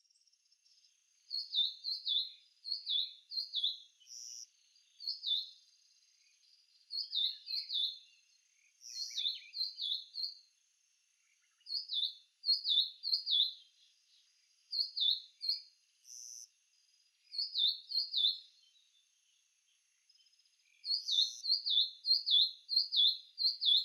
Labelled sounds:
Buff-breasted Babbler (Pellorneum tickelli)
- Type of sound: song
- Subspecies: fulvum
- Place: Nakai (Nam Theun 2 surge shaft road), Khammouane, Laos
- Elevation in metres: 550
- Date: 2021-07-13 05:50